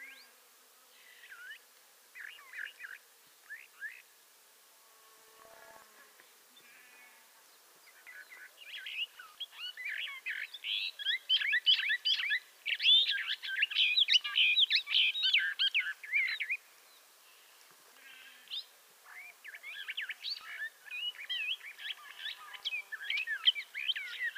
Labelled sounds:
Grey Thrasher (Toxostoma cinereum)
- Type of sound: song